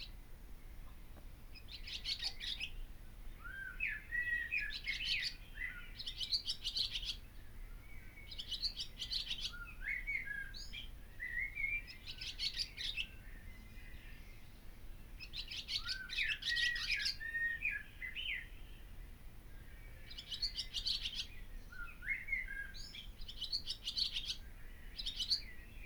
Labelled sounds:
Barn Swallow (Hirundo rustica)
- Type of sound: song
- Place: Ryedale District (near Helperthorpe), North Yorkshire, England, United Kingdom
- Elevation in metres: 80
- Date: 2017-06-12 03:40
- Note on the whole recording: Swallow song ... not filtered ... Olympus LS 14 integral mics ... background noise and some windblast